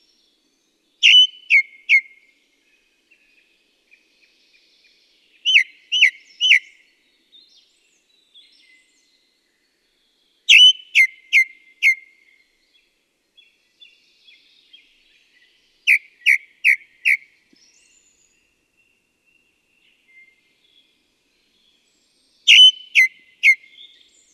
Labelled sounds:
Ring Ouzel (Turdus torquatus)
- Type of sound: song